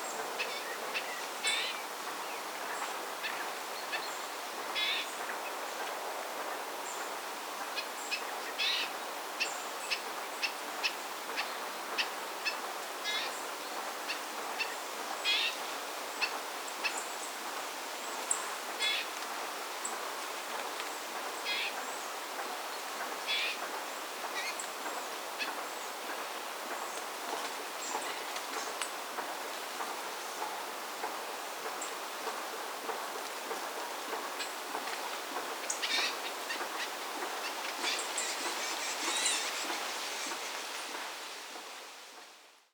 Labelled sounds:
Garden Warbler (Sylvia borin)
- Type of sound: call